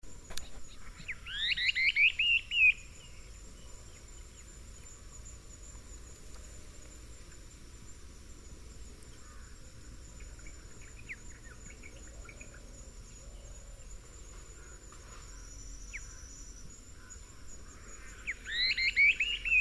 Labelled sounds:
Common Woodshrike (Tephrodornis pondicerianus)
- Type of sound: call
- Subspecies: pondicerianus
- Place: Kalapet, Villupuram, Tamil Nadu, India
- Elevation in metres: 30
- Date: 2014-07-29 18:30